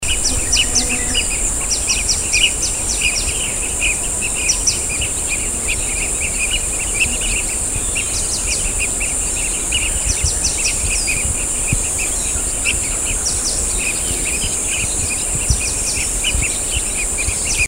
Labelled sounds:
Rosy Bee-eater (Merops malimbicus)
- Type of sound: flight call
- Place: Antwikwaa, Kakum National Park, Ghana
- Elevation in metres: 150
- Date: 2010-03-03
- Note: At least twenty in a large flock circling over the forest